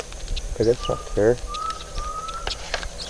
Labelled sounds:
Undulated Tinamou (Crypturellus undulatus)
- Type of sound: Song
- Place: South of Pixaim, Mato Grosso, Brazil
- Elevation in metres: 115
- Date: 1993-11-18